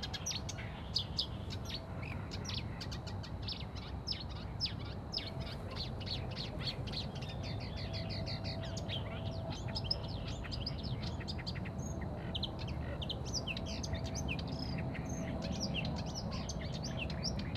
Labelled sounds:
Marsh Warbler (Acrocephalus palustris)
- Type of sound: song